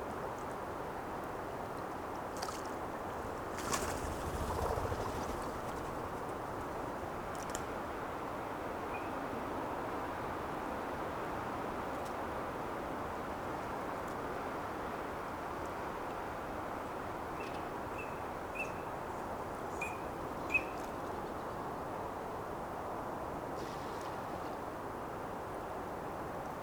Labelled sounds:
Eurasian Teal (Anas crecca)